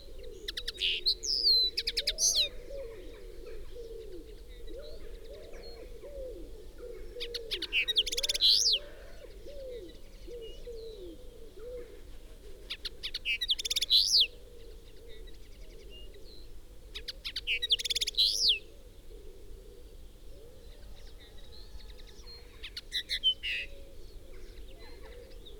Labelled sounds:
Common Linnet (Linaria cannabina)
- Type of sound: song